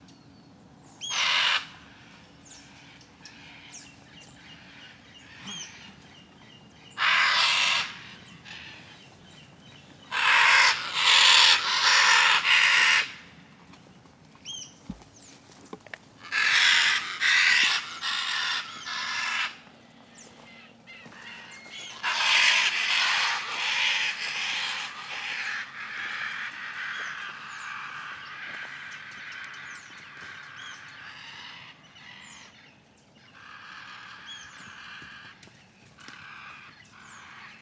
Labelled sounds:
Scarlet Macaw (Ara macao)
- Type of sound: call, flight call
- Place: Cerro Lodge, Provincia de Puntarenas, Costa Rica
- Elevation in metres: 60
- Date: 2018-03-10 06:00
- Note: pair taking flight after feeding